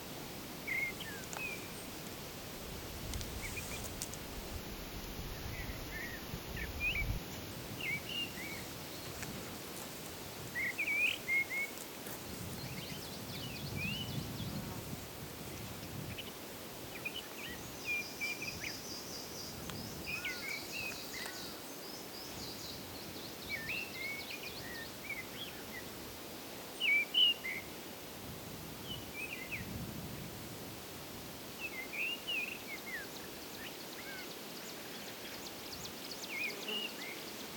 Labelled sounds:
Chinese Thrush (Turdus mupinensis)
- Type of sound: song
- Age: adult
- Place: 东灵山, Beijing, China
- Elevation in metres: 1500
- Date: 2022-07-09 06:00